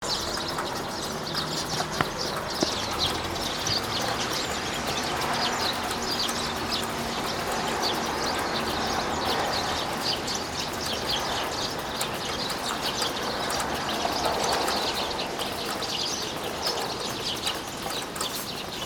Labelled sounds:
Eurasian Tree Sparrow (Passer montanus)
- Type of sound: choral chirping
- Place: Cheboksary, gorod Cheboksary, Chuvashia, Russian Federation
- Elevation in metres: 160
- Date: 2013-10-02 14:00